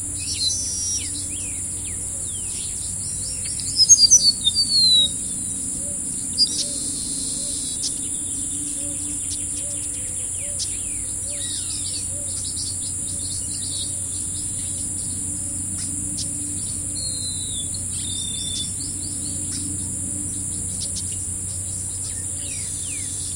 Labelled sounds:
Yellow-hooded Blackbird (Chrysomus icterocephalus)